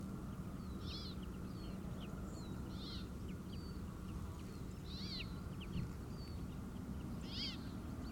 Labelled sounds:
Brambling (Fringilla montifringilla)
- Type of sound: flight call
- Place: Carolles, Manche, Normandie, France
- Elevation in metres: 60
- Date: 2021-10-08 10:00